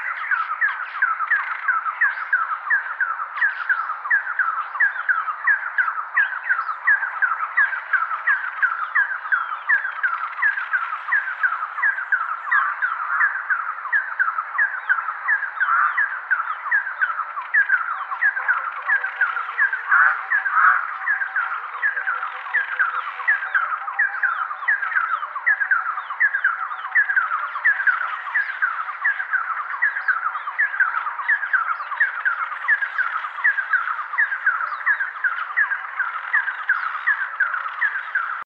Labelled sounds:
Red-and-yellow Barbet (Trachyphonus erythrocephalus)
- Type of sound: song